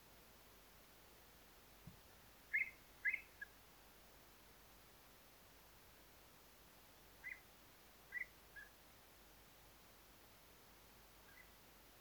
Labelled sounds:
Pied Avocet (Recurvirostra avosetta)
- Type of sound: nocturnal flight call
- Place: Minnertsga, Waadhoeke, Friesland, Netherlands
- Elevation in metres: 0
- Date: 2021-06-18 02:30